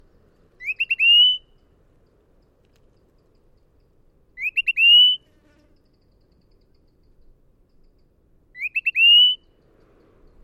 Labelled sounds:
Red-shouldered Vanga (Calicalicus rufocarpalis)
- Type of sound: song
- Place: La Table National Park, Tulear, Madagascar
- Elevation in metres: 140
- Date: 2017-11-28 14:30